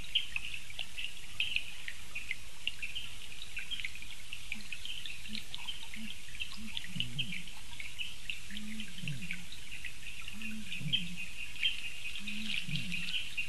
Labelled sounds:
Eurasian Bittern (Botaurus stellaris)